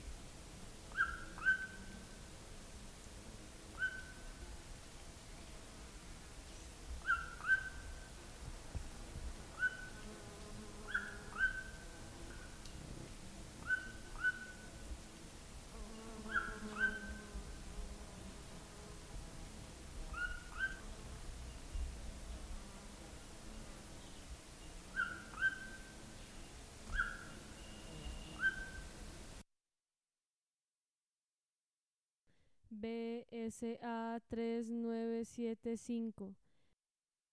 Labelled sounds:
White-throated Toucan (Ramphastos tucanus)
- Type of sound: song